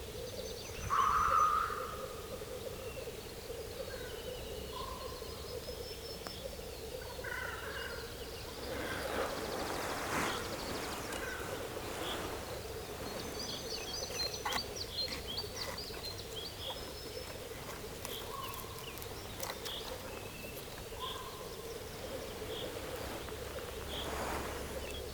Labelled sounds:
Black Grouse (Lyrurus tetrix)
- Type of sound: song